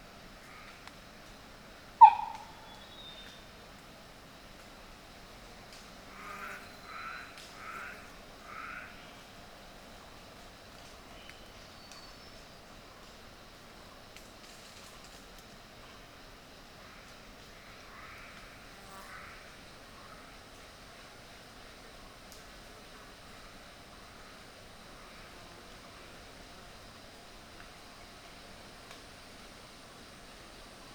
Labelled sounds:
Metaphrynella pollicaris
- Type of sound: advertisement call